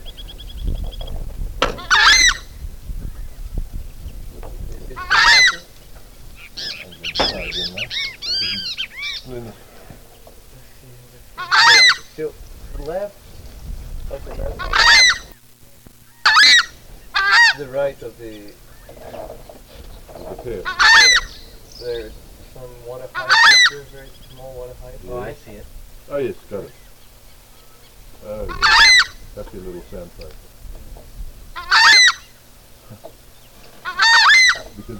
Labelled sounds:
Southern Screamer (Chauna torquata)
- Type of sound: Calls, duet
- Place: Pousada o Pantaneiro, Transpantaneira Hwy., Mato Grosso, Brazil
- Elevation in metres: 110
- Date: 1993-11-17